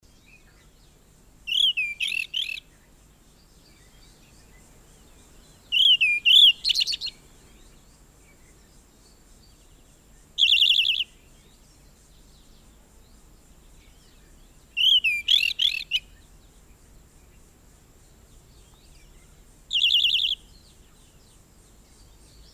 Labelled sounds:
Kurrichane Thrush (Turdus libonyana)
- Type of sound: song
- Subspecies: libonyana
- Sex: male
- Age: adult
- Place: JB Marks Local Municipality (near Potchefstroom), Southern DC, North West, South Africa
- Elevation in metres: 1300
- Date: 1968-02-14 07:00